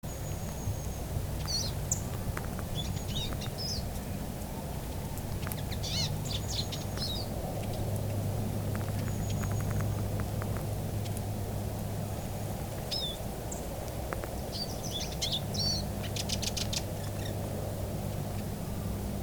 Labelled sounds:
Eurasian Siskin (Spinus spinus)
- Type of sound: call
- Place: Urzhumka, Zvenigovsky District, Mari El Republic, Russian Federation
- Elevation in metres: 60
- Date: 2014-03-30 10:00